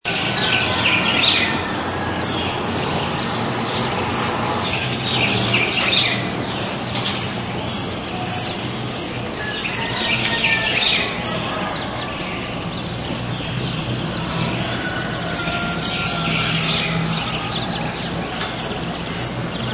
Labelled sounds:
Plain-bellied Emerald (Chrysuronia leucogaster)
- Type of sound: song
- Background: Bananaquit (Coereba flaveola), House Wren (Troglodytes aedon)
- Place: Sancho, Recife, Pernambuco, Brazil
- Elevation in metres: 50
- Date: 2006-08-20 05:15
- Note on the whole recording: several individuals in the garden